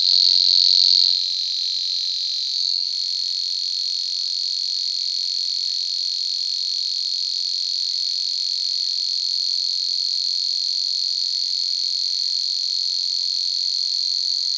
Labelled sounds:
Savi's Warbler (Locustella luscinioides)